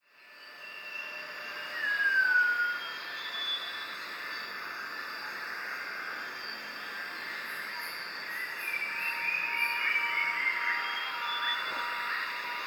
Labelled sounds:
Sunda Frogmouth (Batrachostomus cornutus)
- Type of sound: call
- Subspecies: cornutus
- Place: Kubah National Park, waterfall trail, Sarawak, Malaysia
- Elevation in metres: 300
- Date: 2018-06-26 18:43